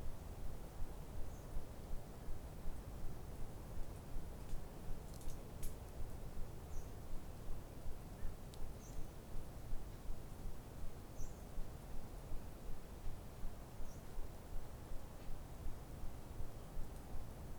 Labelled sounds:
Chatham Snipe (Coenocorypha pusilla)